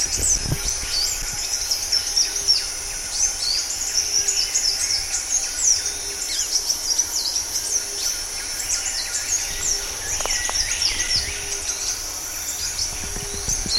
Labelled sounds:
Red-throated Sunbird (Anthreptes rhodolaemus)
- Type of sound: call, song
- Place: Taman Negara, Sungai Relau, Merapoh, Pahang, Malaysia
- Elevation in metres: 180
- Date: 2014-06-27 10:00